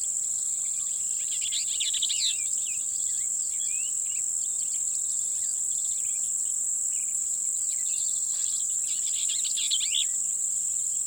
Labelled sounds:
Bell's Vireo (Vireo bellii)
- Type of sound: song